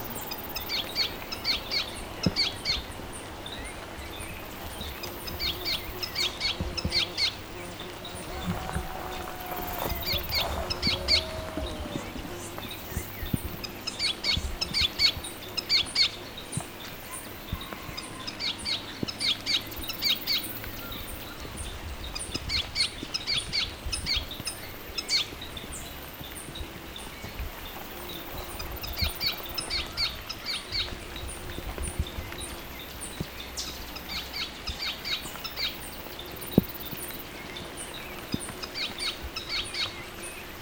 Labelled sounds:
Grass-green Tanager (Chlorornis riefferii)
- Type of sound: song
- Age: adult
- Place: Trocha Mono, Reserva Abra Patricia-Alto Nieva, Amazonas, Peru
- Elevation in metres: 2300
- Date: 2022-11-15 07:00